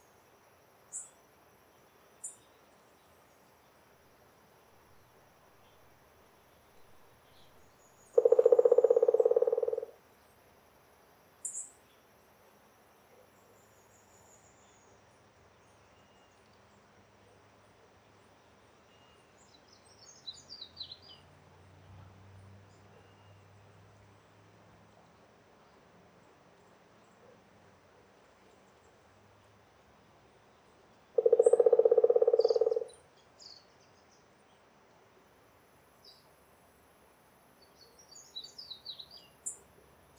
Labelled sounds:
Lineated Woodpecker (Dryocopus lineatus)
- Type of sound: drumming